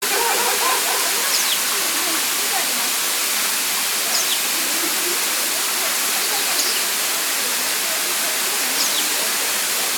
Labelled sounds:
Mascarene Martin (Phedina borbonica)
- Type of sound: call
- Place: Curepipe, Plaines Wilhems, Mauritius
- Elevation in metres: 600
- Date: 2015-01-15 10:30